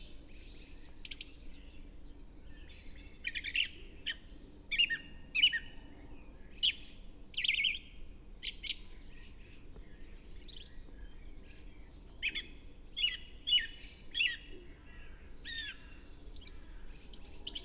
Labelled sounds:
Song Thrush (Turdus philomelos)
- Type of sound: song